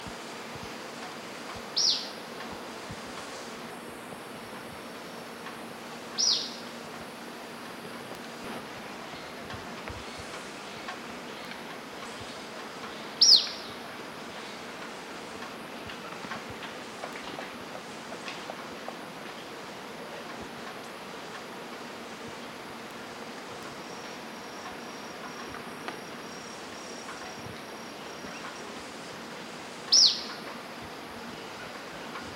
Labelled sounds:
Tepui Elaenia (Elaenia olivina)
- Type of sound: call
- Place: Upper escalera, Bolivar, Venezuela
- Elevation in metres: 1000
- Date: 2002-07-27 09:00
- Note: ID certainty 100%. (Archiv. tape 154 side B track 7 seq. A)